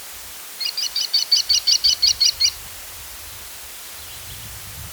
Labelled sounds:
American Kestrel (Falco sparverius)
- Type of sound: call
- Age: adult
- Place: Oasis, Mono County, California, United States
- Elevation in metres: 1500
- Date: 2022-05-30 10:00